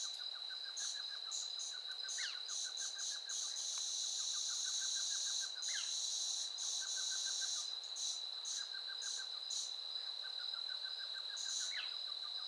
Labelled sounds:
Elf Owl (Micrathene whitneyi)